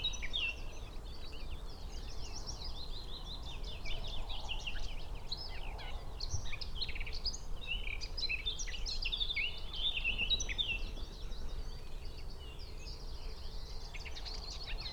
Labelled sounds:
Eurasian Blackcap (Sylvia atricapilla)
- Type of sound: song